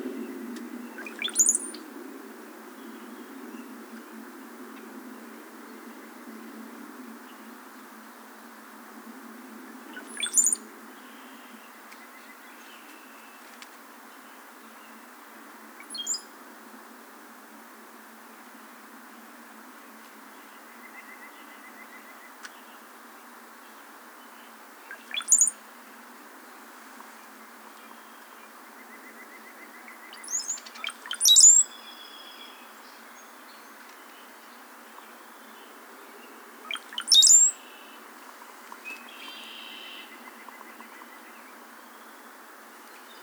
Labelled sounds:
Brown-headed Cowbird (Molothrus ater)